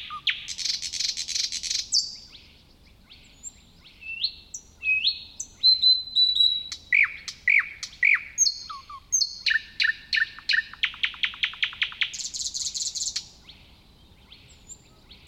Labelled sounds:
Thrush Nightingale (Luscinia luscinia)
- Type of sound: song